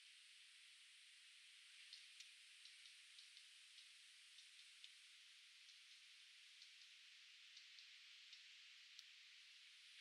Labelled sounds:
Green Kingfisher (Chloroceryle americana)
- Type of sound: call
- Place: Colosó, Sucre, Colombia
- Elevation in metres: 140
- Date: 2017-02-21 15:00
- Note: Recording edited for clarity. Habitat is a forest arroyo with currently low water flow